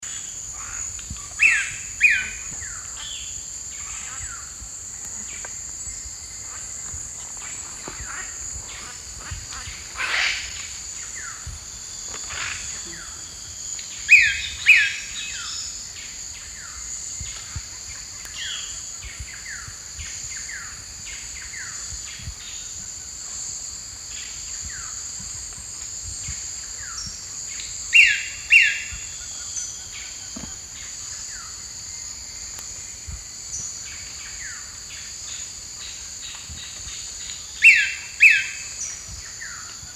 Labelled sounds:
Brownish Twistwing (Cnipodectes subbrunneus)
- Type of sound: call
- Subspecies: minor
- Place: Orellana: 'Maxus' road km 37 (27 km SSE Pompeya), Ecuador
- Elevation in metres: 250
- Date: 1994-07-15 07:00